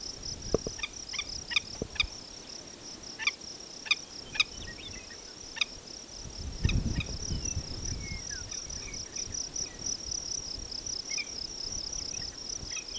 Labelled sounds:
Willet (Tringa semipalmata)